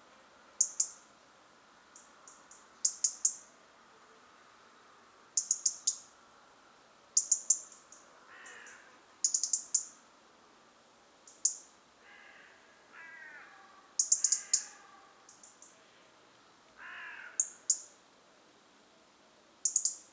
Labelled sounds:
European Robin (Erithacus rubecula)
- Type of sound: call